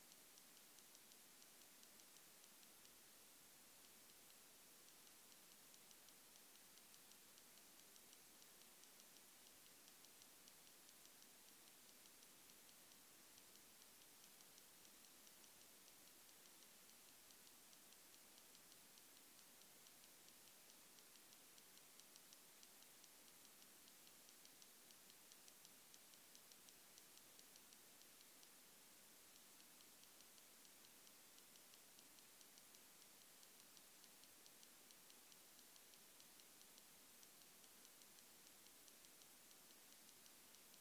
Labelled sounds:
Yellow Rail (Coturnicops noveboracensis)
- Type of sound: song